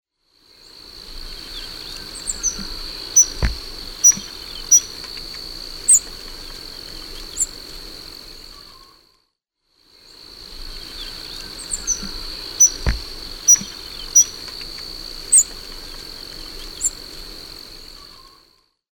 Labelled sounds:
Bluish Flowerpiercer (Diglossa caerulescens)
- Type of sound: flight calls
- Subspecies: media
- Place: Napo: 'Cabañas San Isidro', 1-2 km SW Cosanga, Ecuador
- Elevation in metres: 2050